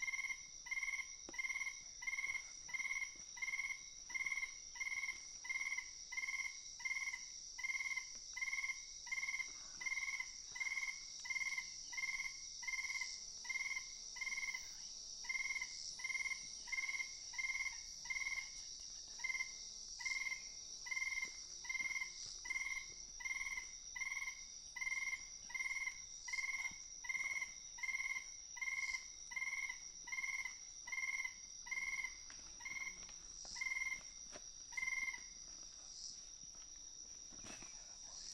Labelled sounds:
Tatama Tapaculo (Scytalopus alvarezlopezi)
- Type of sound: song